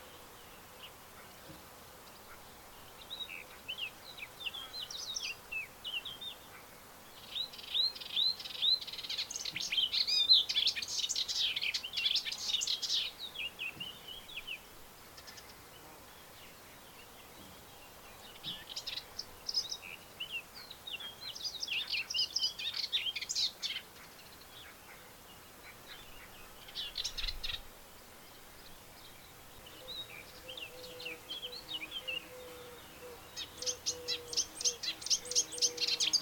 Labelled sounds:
Melodious Warbler (Hippolais polyglotta)
- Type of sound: song